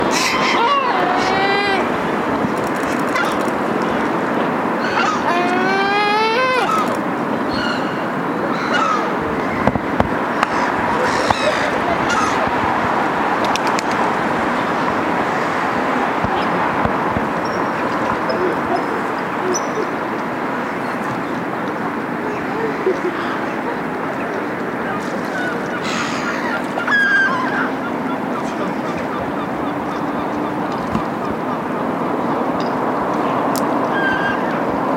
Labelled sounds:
Lesser Black-backed Gull (Larus fuscus)
- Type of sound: call, song
- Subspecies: graellsii
- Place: Cork, Cork City, County Cork, Ireland
- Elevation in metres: 20
- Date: 2017-12-03 14:00